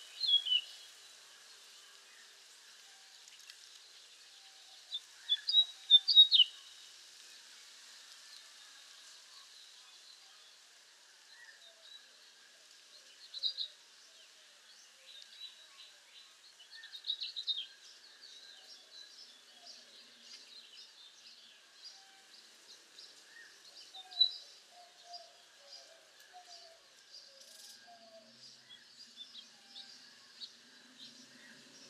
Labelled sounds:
House Finch (Haemorhous mexicanus)